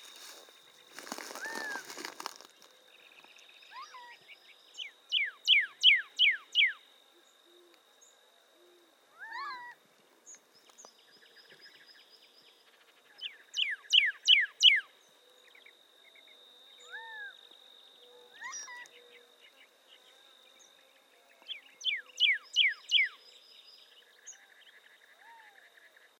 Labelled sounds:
Pyrrhuloxia (Cardinalis sinuatus)
- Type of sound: song